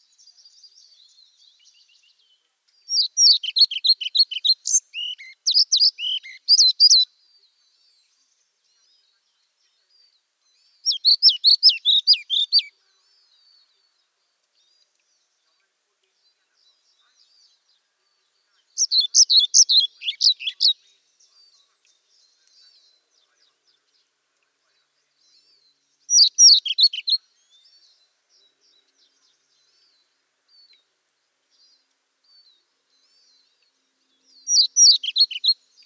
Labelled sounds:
European Pied Flycatcher (Ficedula hypoleuca)
- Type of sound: song